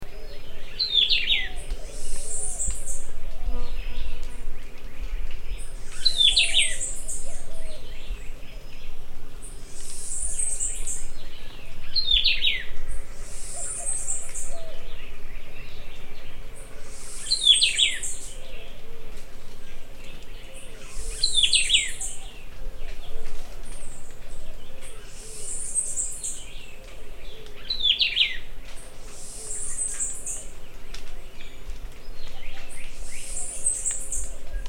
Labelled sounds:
Puerto Rican Vireo (Vireo latimeri)
- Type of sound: song
- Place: Maricao State Forest, Maricao, Puerto Rico
- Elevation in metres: 750
- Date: 2014-03-09 08:23